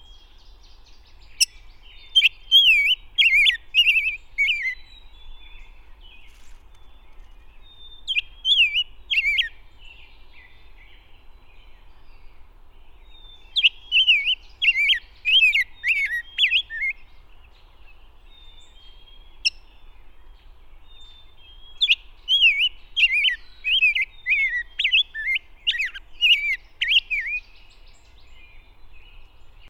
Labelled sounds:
Rose-breasted Grosbeak (Pheucticus ludovicianus)